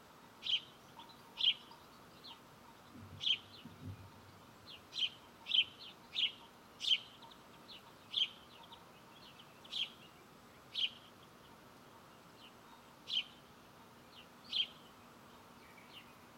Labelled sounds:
House Sparrow (Passer domesticus)